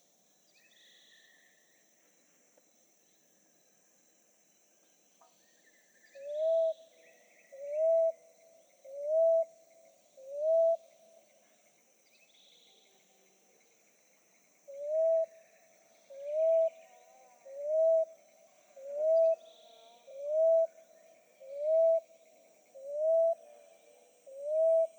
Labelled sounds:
Common Ground Dove (Columbina passerina)
- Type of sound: song